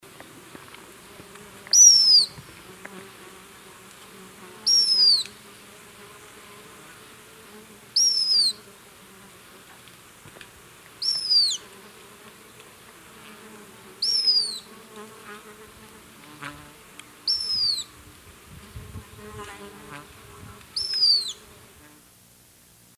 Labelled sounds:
Mouse-colored Thistletail (Asthenes griseomurina)
- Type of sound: call
- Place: Morona-Santiago: Páramo de Matanga, Ecuador
- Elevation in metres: 3300
- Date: 1992-11-15 07:30